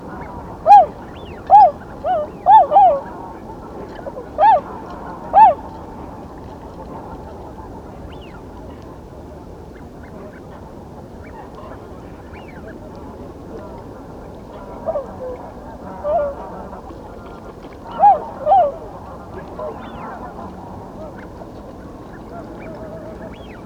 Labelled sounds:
Tundra Swan (Cygnus columbianus)
- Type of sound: call, nocturnal flight call, song
- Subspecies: bewickii
- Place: Arrondissement de Sarrebourg-Château-Salins (near Tarquimpol), Moselle, Grand Est, France
- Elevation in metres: 220
- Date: 2023-02-12 07:00